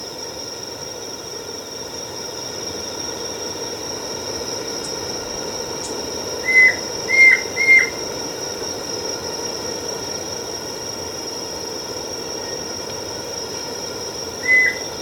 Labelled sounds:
White-bellied Antpitta (Grallaria hypoleuca)